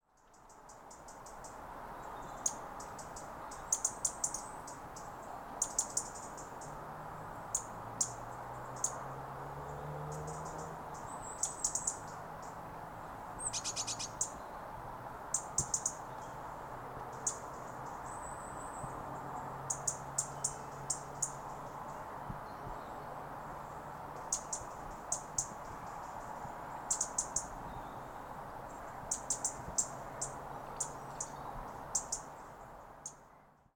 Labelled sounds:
European Robin (Erithacus rubecula)
- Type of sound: call
- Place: Lurgan, Craigavon, Northern Ireland, United Kingdom
- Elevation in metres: 60
- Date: 2021-12-26 16:30